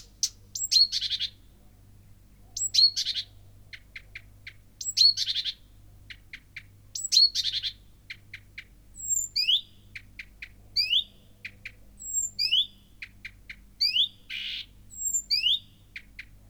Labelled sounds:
Blyth's Reed Warbler (Acrocephalus dumetorum)